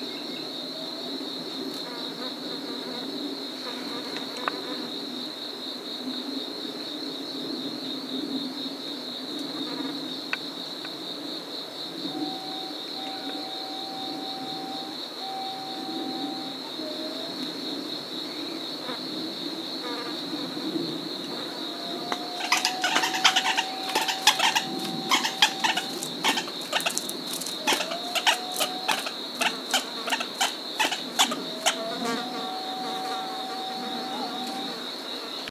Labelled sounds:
White-backed Woodpecker (Dendrocopos leucotos)
- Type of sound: call
- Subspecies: owstoni
- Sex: male
- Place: Yuwandake area, Amami Island, Japan
- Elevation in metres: 550
- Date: 2013-06-16 09:34
- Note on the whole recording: Two males seen perched on opposing sides of a tree trunk (dbh c.25cm) near the ground, having a kind of "face-off". This taxon is very distinctive and sometimes split as Amami or Owston's Woodpecker